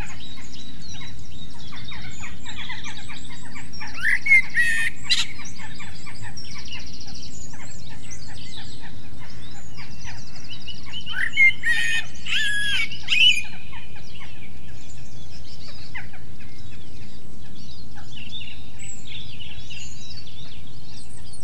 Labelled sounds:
Common Blackbird (Turdus merula)
- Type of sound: song